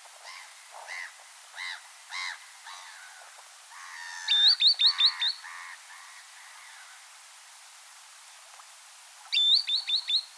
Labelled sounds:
Green Sandpiper (Tringa ochropus)
- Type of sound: call